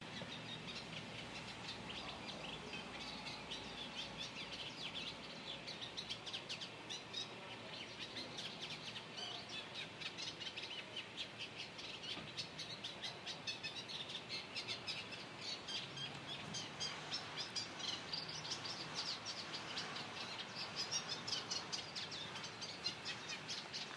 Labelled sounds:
Eurasian Reed Warbler (Acrocephalus scirpaceus)
- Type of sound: song
- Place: Bayreuth, Oberfranken, Bayern, Germany
- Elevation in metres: 360
- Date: 2018-05-23 09:41